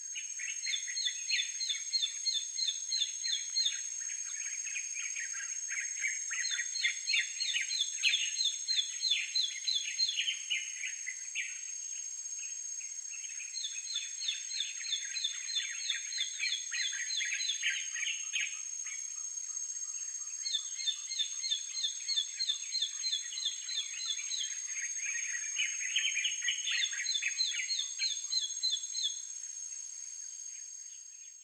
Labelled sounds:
Rwenzori Apalis (Oreolais ruwenzorii)
- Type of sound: song
- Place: Kibira Forest NP (Teza), Burundi
- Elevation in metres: 2200
- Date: 2019-07-14 12:30